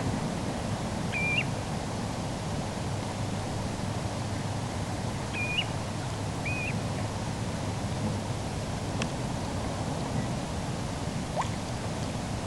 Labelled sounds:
Common Ringed Plover (Charadrius hiaticula)
- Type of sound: nocturnal flight call